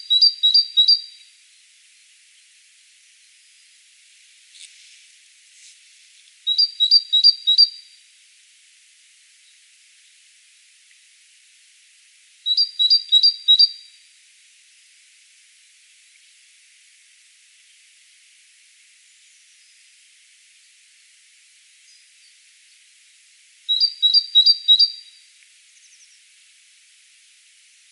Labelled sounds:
Great Tit (Parus major)
- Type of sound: song